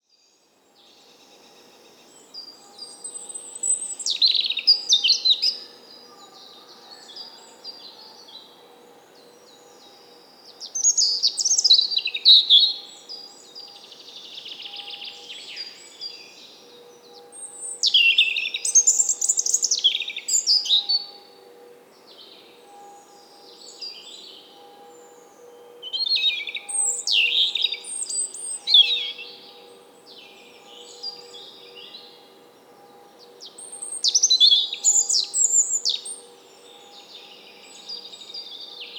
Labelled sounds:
European Robin (Erithacus rubecula)
- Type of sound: song
- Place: Tychy, Mikołów County, śląskie, Poland
- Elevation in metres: 300
- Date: 2021-04-29 19:45
- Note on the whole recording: Beech forest, ME 66, Tascam DR-100 MK III